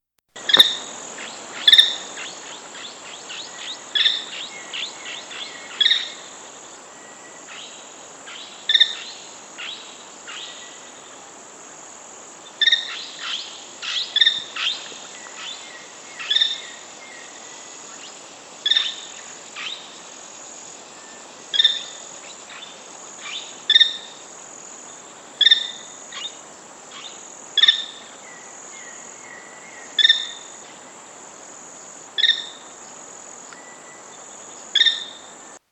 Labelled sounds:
Blackish Rail (Pardirallus nigricans)
- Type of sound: call
- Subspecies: nigricans
- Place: 18 km north of Lumbaqui, Sucumbios province, Ecuador
- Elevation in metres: 400
- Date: 2012-02-15 9:00
- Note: After playback of XC97619 just a few meter away but not seen. The sound came from soggy grass just a few meters from me